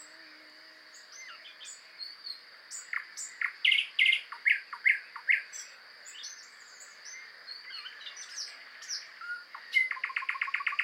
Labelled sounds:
Thrush Nightingale (Luscinia luscinia)
- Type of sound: song